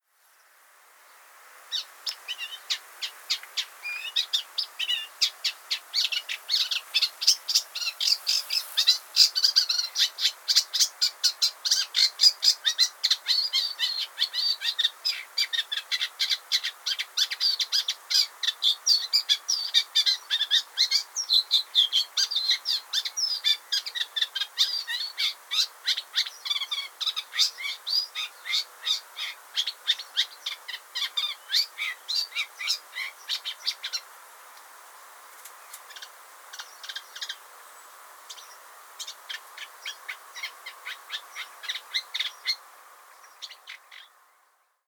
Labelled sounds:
Eurasian Reed Warbler (Acrocephalus scirpaceus)
- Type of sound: song
- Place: Verona, Veneto, Italy
- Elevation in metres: 60
- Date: 2016-06-02 08:00